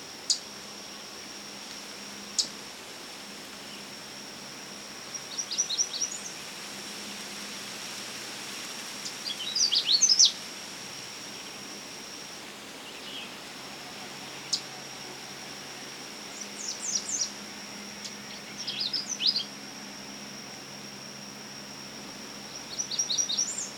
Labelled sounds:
Canada Warbler (Cardellina canadensis)